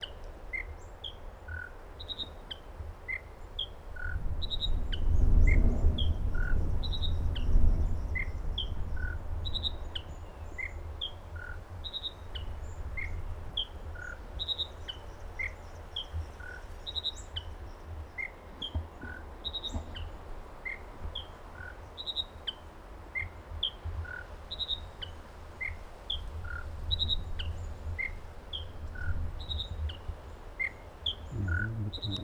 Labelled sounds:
White-bellied Whipbird (Psophodes leucogaster)
- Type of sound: song
- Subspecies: lashmari
- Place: Flinders Chase, Kangaroo Island Council, South Australia, Australia
- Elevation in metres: 90
- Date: 2023-05-18 16:30